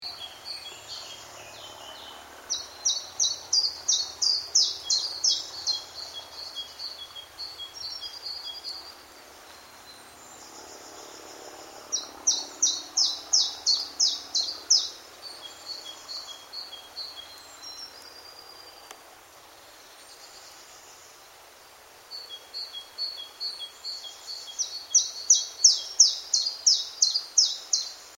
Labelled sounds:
Common Chiffchaff (Phylloscopus collybita)
- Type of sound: song
- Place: Biganos, Gironde, Aquitaine, France
- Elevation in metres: 10